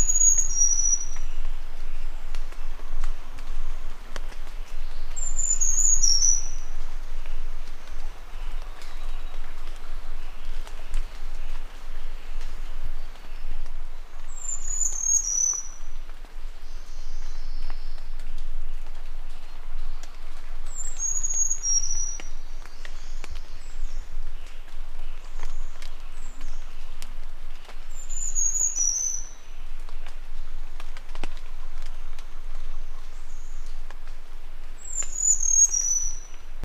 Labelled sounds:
Small Niltava (Niltava macgrigoriae)
- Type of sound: call